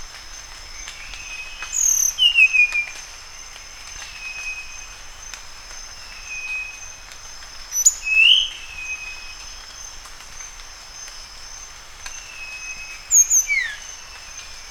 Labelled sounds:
Sunda Blue Flycatcher (Cyornis caerulatus)
- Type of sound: song